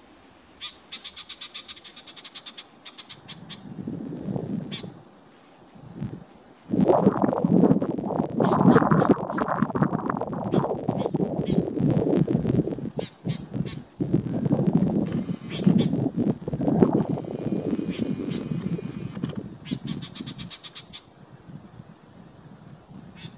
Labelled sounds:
Yemen Warbler (Curruca buryi)
- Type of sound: call